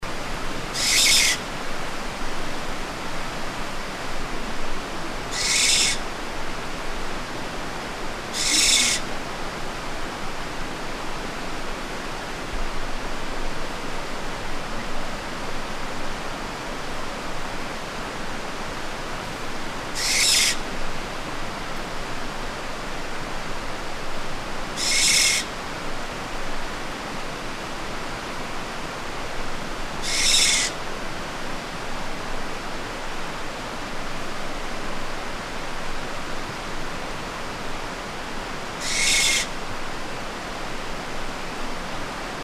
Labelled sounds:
Sulawesi Masked Owl (Tyto rosenbergii)
- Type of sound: song
- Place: Sulawesi; Sedoa Valley, Indonesia
- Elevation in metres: 1200
- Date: 2011-08-09 19:10